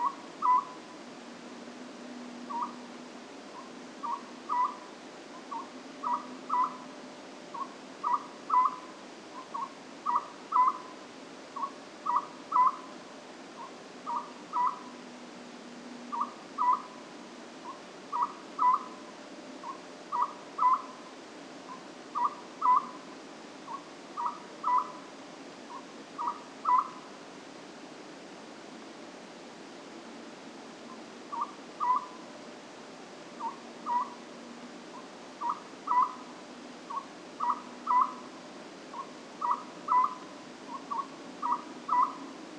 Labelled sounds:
Oriental Scops Owl (Otus sunia)